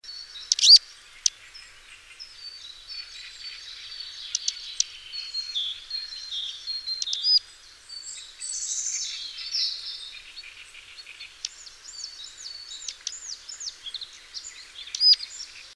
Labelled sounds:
Collared Flycatcher (Ficedula albicollis)
- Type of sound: alarm call, call, flight call
- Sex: male
- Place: Klesiv, Sarnens'kyi district, Rivnens'ka oblast, Ukraine
- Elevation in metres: 160
- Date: 2015-05-05 11:00
- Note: Lonely male on Grey-headed woodpecker